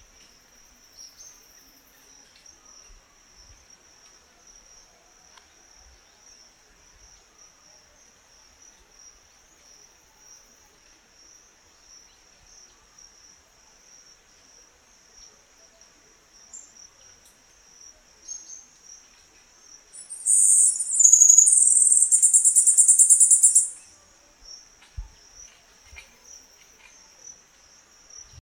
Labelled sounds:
Slate-colored Seedeater (Sporophila schistacea)